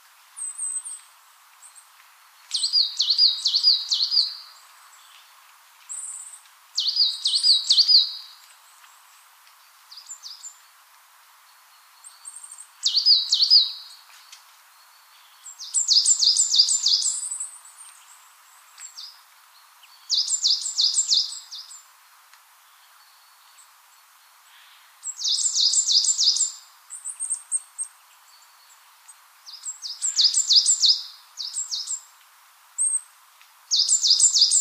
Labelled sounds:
Coal Tit (Periparus ater)